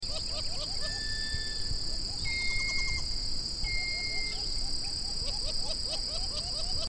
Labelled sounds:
Whistling Heron (Syrigma sibilatrix)
- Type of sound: call
- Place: Mburucuy, Corrientes Province, Argentina
- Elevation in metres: 80
- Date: 2012-01-20